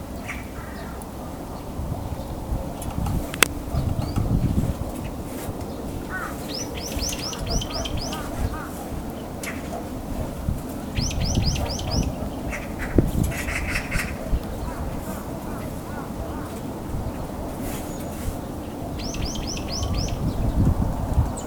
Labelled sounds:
Brown-eared Bulbul (Hypsipetes amaurotis)
- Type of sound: call